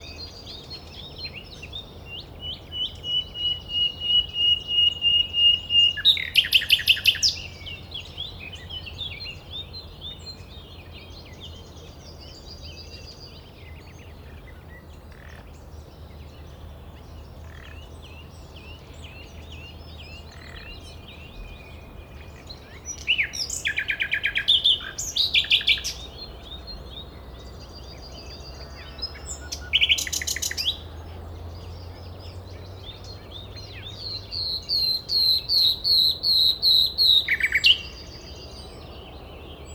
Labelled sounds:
Common Nightingale (Luscinia megarhynchos)
- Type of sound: song
- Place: Zsira, Sopron–Fertődi, Gyõr-Moson-Sopron, Hungary
- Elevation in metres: 200
- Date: 2015-05-01 08:00